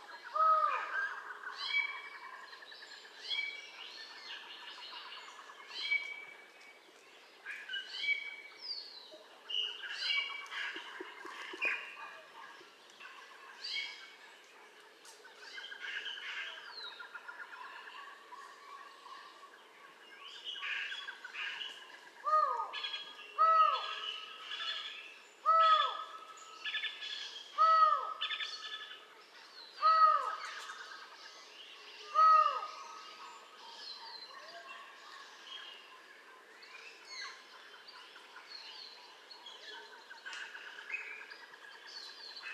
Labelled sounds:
Collared Forest Falcon (Micrastur semitorquatus)
- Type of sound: call